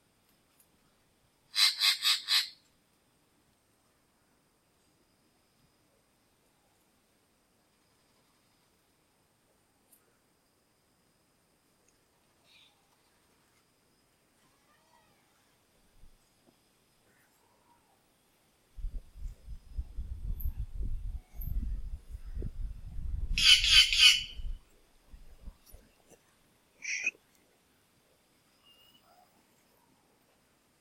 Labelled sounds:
Inca Jay (Cyanocorax yncas)